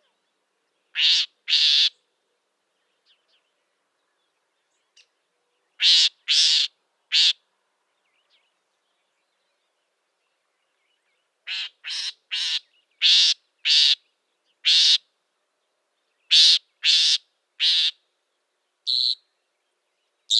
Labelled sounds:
Loggerhead Shrike (Lanius ludovicianus)